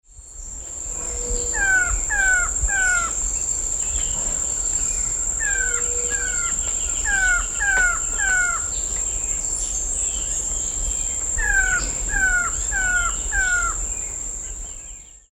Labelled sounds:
Black-crowned Antshrike (Thamnophilus atrinucha)
- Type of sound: call, calls
- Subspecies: atrinucha
- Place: Esmeraldas: Playa de Oro, village and vicinity, Río Santiago, Ecuador
- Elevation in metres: 60
- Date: 1997-11-25